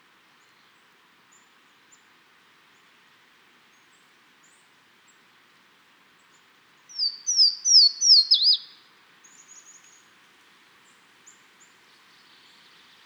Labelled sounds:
Louisiana Waterthrush (Parkesia motacilla)
- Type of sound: song